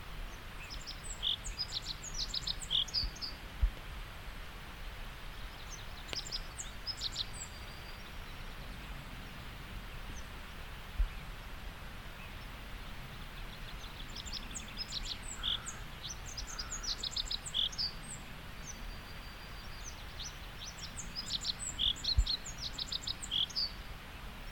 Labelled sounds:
Rock Bunting (Emberiza cia)
- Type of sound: song
- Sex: male
- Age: adult
- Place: Ceillac, Hautes-Alpes, Provence-Alpes-Côte d'Azur, France
- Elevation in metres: 2100
- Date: 2019-07-17 07:30